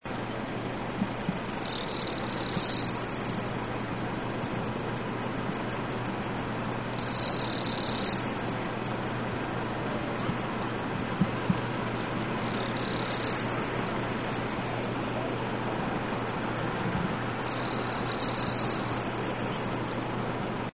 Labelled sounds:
Cream-winged Cinclodes (Cinclodes albiventris)
- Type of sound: song
- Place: Coroico road puna, Bolivia
- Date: 2000-10-12